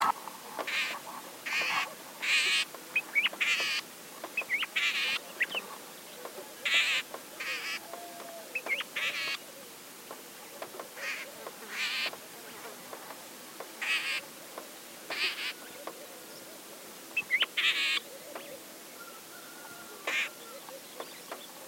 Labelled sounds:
Southern Fiscal (Lanius collaris)
- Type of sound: call
- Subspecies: subcoronatus
- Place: Klerksdorp, Southern DC, North West, South Africa
- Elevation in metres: 1500
- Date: 2018-09-04 08:30
- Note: Male Southern Fiscal (Western race subcoronatus) calling from nest area. In scrubby bush alongside alongside farm dam